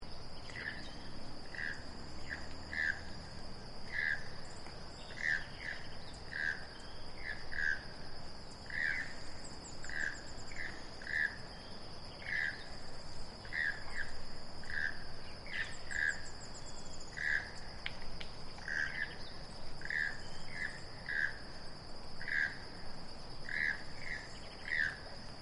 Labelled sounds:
Choco Toucan (Ramphastos brevis)
- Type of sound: song
- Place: Yellow House trail, Mindo, Pichincha, Ecuador
- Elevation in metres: 1300
- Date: 2011-04-16 07:57